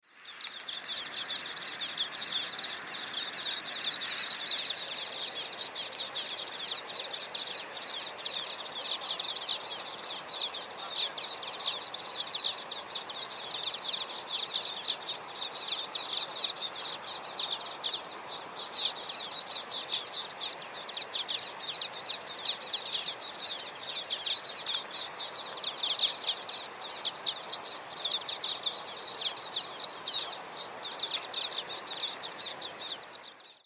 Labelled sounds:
Common Waxbill (Estrilda astrild)
- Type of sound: call
- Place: Estuário do Âncora, Caminha, Viana do Castelo, Portugal
- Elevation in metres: 0
- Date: 2022-11-25 17:56